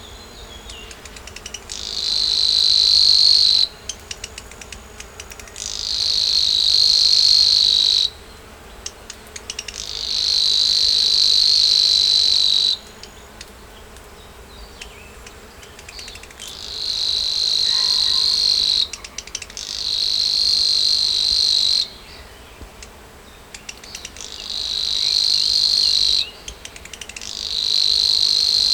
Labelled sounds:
Savi's Warbler (Locustella luscinioides)
- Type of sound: song
- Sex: male
- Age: adult
- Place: Virgilio, Provincia di Mantova, Lombardia, Italy
- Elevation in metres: 20
- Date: 2020-05-17 10:30